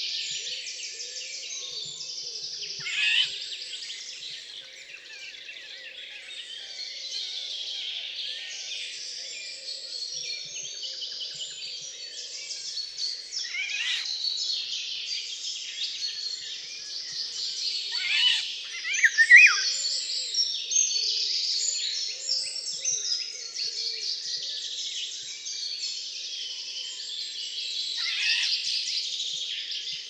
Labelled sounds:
Eurasian Golden Oriole (Oriolus oriolus)